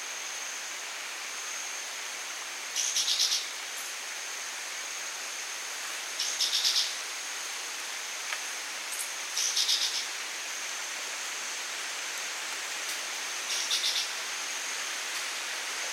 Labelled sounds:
Golden-sided Euphonia (Euphonia cayennensis)
- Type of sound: call